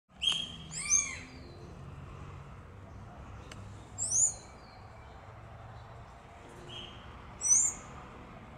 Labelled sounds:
Squirrel Cuckoo (Piaya cayana)
- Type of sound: call
- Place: Santa Ana, Santa Ana., El Salvador
- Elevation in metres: 750
- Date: 2015-03-19 13:00
- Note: Two birds vocalizing. The closest one can be heard right at the beginning of the audio. The second bird that was farther, can be heard at 6.5 sec